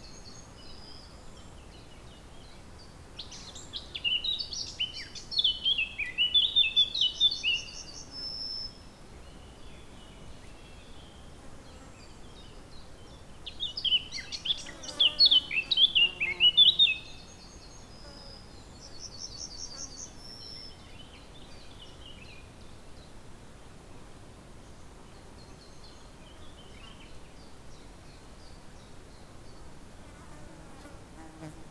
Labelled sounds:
Eurasian Blackcap (Sylvia atricapilla)
- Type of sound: song